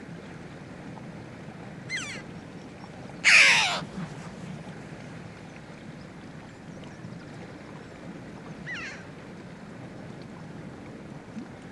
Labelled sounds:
Red-billed Chough (Pyrrhocorax pyrrhocorax)
- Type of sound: flight call
- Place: Ballyvoge, Cork, County Cork, Ireland
- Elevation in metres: 50
- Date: 2022-06-29 07:00